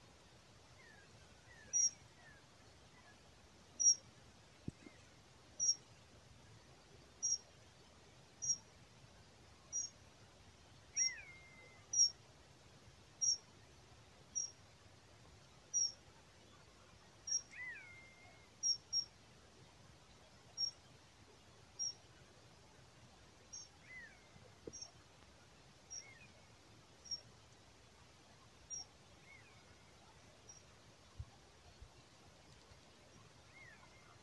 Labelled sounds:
Dunnock (Prunella modularis)
- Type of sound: call